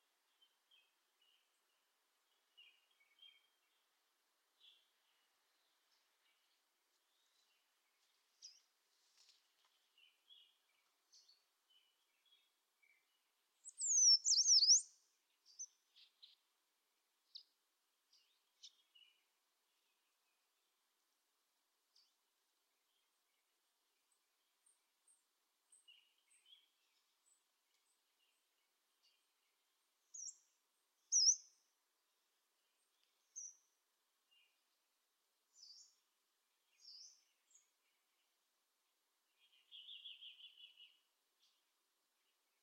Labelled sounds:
Yellow-browed Warbler (Phylloscopus inornatus)